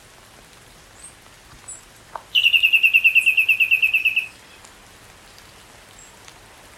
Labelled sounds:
Equatorial Antpitta (Grallaria saturata)
- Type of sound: song
- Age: adult
- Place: Hosteria Papallacta Termales, Quijos, Napo, Ecuador
- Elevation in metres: 3300
- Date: 2021-12-14 08:30
- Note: About 5m away in elfin forest